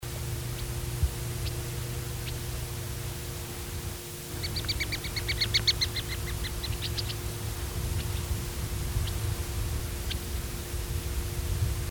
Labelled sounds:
Common Miner (Geositta cunicularia)
- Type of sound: song
- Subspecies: titicacae
- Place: Jujuy: Laguna Runtuyoc, Argentina
- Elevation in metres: 3500
- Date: 2009-03-22 12:45
- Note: Tape ref. A 92-97